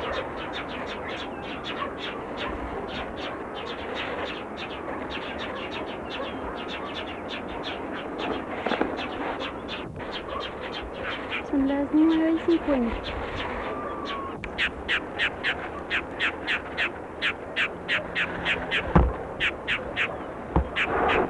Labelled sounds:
Apolinar's Wren (Cistothorus apolinari)
- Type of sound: call